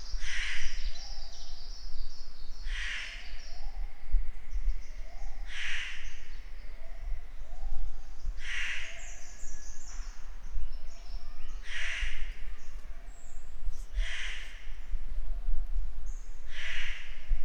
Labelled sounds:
Satin Bowerbird (Ptilonorhynchus violaceus)
- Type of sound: call